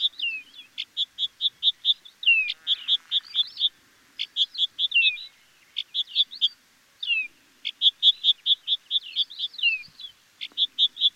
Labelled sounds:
Rosy-throated Longclaw (Macronyx ameliae)
- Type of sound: call